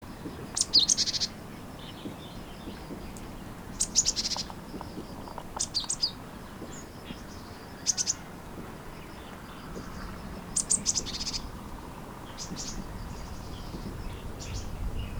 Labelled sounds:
Japanese Tit (Parus minor)
- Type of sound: call
- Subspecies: commixtus
- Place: “ Near Cixi” Hangzhou Bay Wetlands Centre, China
- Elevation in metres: 3
- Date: 2010-10-06 11:00